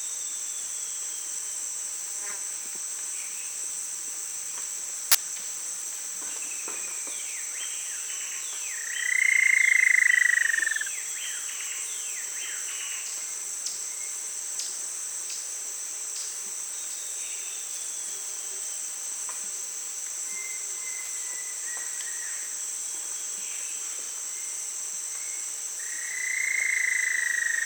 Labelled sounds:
Predicted Antwren (Herpsilochmus praedictus)
- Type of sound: song